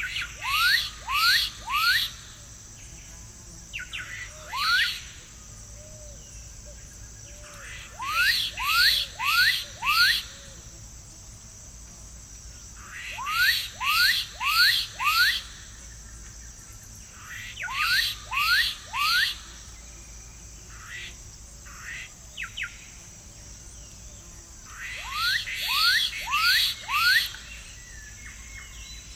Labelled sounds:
Black-capped Donacobius (Donacobius atricapilla)
- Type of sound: song